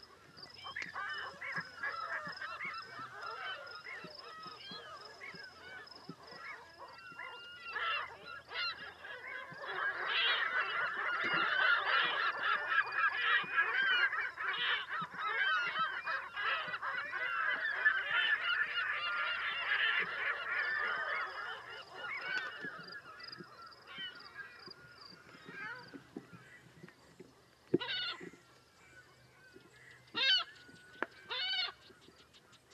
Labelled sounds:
California Gull (Larus californicus)
- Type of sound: call